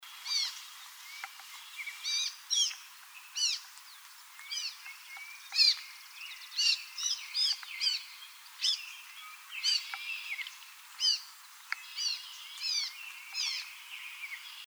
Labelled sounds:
Grey Catbird (Dumetella carolinensis)
- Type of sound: call
- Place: Paint Creek Trail--Gunn to Adams, Oakland County, Michigan, United States
- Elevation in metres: 260
- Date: 2016-04-28